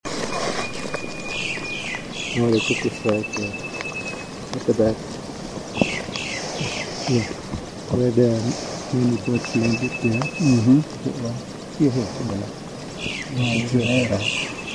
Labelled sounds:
Hooded Cuckooshrike (Coracina longicauda)
- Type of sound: call, voices
- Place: Road to Lake Habbema c3300m, Indonesia
- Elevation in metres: 3200
- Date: 2015-06-15 09:30